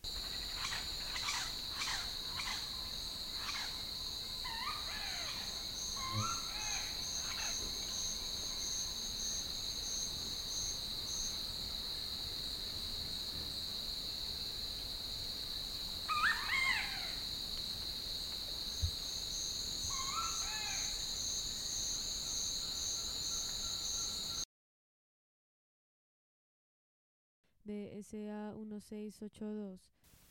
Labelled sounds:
Scaly-breasted Woodpecker (Celeus grammicus)
- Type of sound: call, song
- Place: Caquetá, Solano, PNN Chiribiquete, Mesay Alto, Colombia
- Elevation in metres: 350
- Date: 2000-01-01